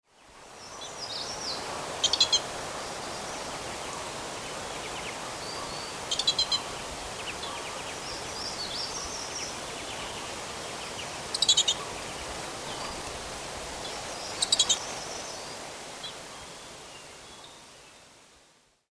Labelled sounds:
Vietnamese Greenfinch (Chloris monguilloti)
- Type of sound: song
- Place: Mount Lang Bian, Vietnam
- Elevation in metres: 2000